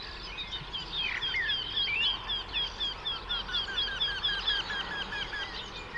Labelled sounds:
Eurasian Wryneck (Jynx torquilla)
- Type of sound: duet, song
- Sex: female, male
- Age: adult
- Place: Neckartailfingen, Ziegelhalde, Stuttgart, Baden-Württemberg, Germany
- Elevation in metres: 320
- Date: 2023-04-30 8:00